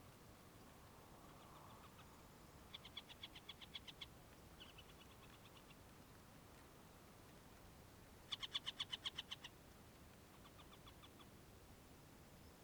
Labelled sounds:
Montagu's Harrier (Circus pygargus)